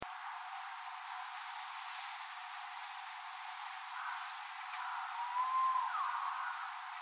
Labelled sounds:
Spot-bellied Eagle-Owl (Bubo nipalensis)
- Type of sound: call
- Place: Nagargaon (near Nanorem), North Goa, Karnataka, India
- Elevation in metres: 90
- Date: 2015-02-24 09:30